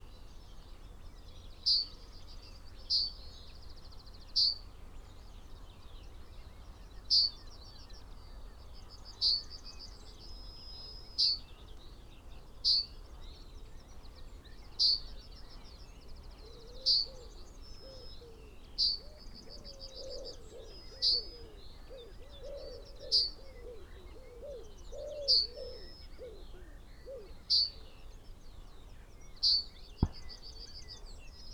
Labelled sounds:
Yellowhammer (Emberiza citrinella)
- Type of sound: call
- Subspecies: citrinella
- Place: Ryedale District (near West Lutton), North Yorkshire, England, United Kingdom
- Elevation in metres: 100
- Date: 2021-06-29 06:51